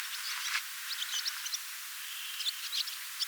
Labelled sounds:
Barn Swallow (Hirundo rustica)
- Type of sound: call
- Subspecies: tytleri
- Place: Baikal Ringing Station, Tankhoy, Irkutsk, Russian Federation
- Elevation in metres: 440
- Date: 2018-06-09 09:00